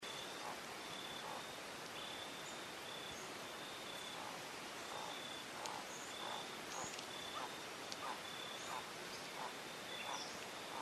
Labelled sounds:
Crimson-rumped Toucanet (Aulacorhynchus haematopygus)
- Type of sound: call
- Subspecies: sexnotatus
- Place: Carretera El Cisne - Ambocas, Loja, Ecuador
- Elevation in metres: 1600
- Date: 2010-12-26 07:00